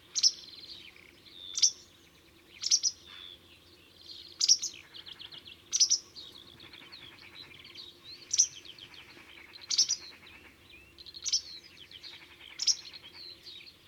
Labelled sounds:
White Wagtail (Motacilla alba)
- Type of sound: call